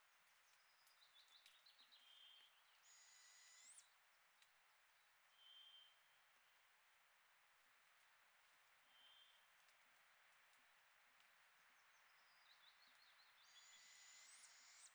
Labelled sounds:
Northern Hawk-Owl (Surnia ulula)